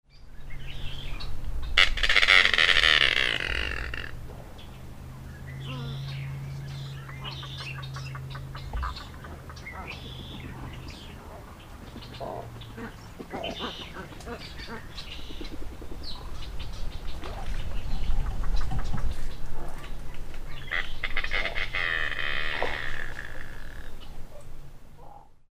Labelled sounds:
Anhinga (Anhinga anhinga)
- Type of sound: call
- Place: Naples, Collier County, Florida, United States
- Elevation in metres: 0
- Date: 2022-02-27 14:32